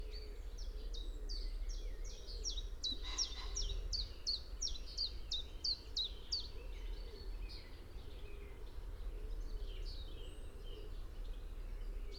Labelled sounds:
Common Chiffchaff (Phylloscopus collybita)
- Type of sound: song
- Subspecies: collybita
- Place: Ryedale District, (near West Lutton), North Yorkshire, England, United Kingdom
- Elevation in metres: 100
- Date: 2019-04-03 07:52